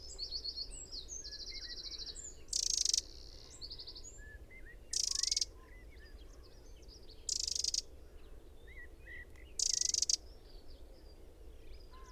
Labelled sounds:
Eurasian Wren (Troglodytes troglodytes)
- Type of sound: call
- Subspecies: troglodytes
- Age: adult
- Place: Ryedale District (near West Lutton), North Yorkshire, England, United Kingdom
- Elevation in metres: 90
- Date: 2021-04-09 06:33